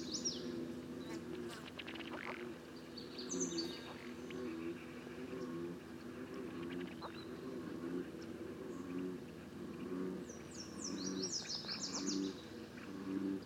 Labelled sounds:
Ruddy Duck (Oxyura jamaicensis)
- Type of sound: bubble display